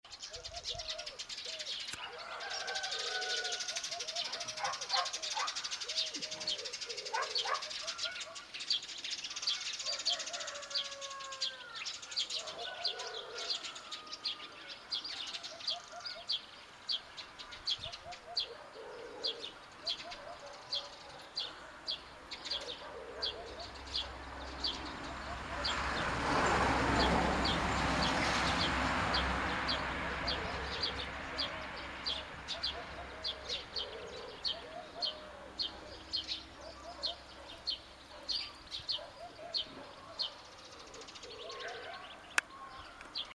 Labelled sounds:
Eurasian Hoopoe (Upupa epops)
- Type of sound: song
- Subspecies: epops
- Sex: male
- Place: Toky, Pidvolochys'kyi district, Ternopil's'ka oblast, Ukraine
- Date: 2020-04-27 08:09